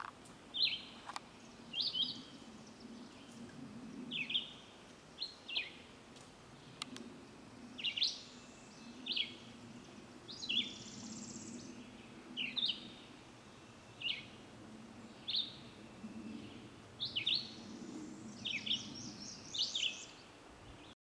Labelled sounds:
Red-eyed Vireo (Vireo olivaceus)
- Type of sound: song
- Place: Congaree NP, SC, United States
- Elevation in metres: 50
- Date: 2012-04-02 12:30
- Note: Adult singing in a wooded swamp. One of a few